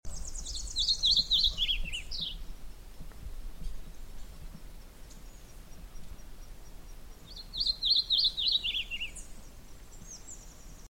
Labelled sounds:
Southern Yellowthroat (Geothlypis velata)
- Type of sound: song
- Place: Poço Verde, Parque Nacional das Araucárias, Ponte Serrada, Santa Catarina, Brazil
- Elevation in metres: 890
- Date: 2008-10-23